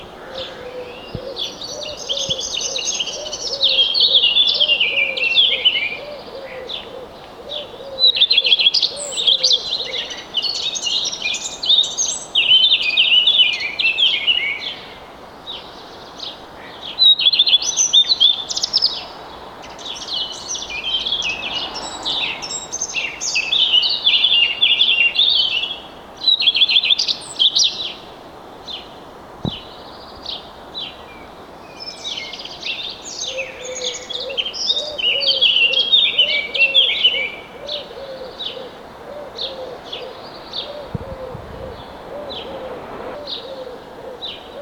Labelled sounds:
Common Redstart (Phoenicurus phoenicurus)
- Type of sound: song
- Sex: male
- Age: adult
- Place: Chalon-sur-Saône, Saône-et-Loire, Bourgogne-Franche-Comté, France
- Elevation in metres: 190
- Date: 2020-04-24 06:00